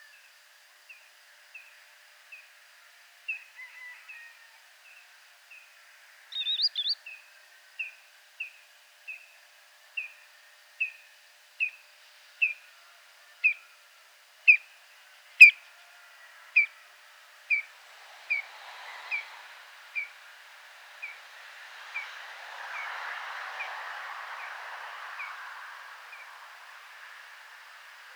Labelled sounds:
Eurasian Dotterel (Charadrius morinellus)